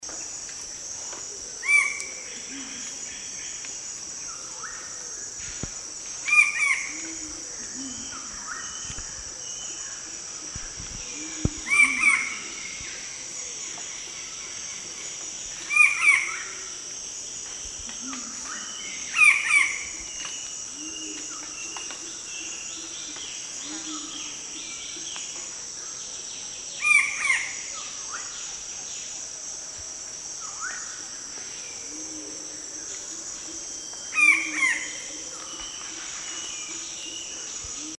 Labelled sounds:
King Bird-of-paradise (Cicinnurus regius)
- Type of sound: call
- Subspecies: coccineifrons
- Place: Jalan Korea, near Nimbokrang Village, Papua, New Guinea, Indonesia
- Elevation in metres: 60
- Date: 2008-01-08 07:00